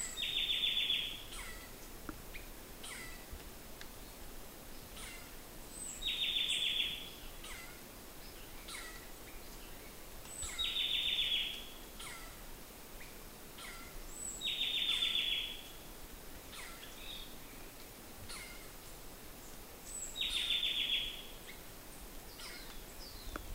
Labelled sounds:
Red-necked Woodpecker (Campephilus rubricollis)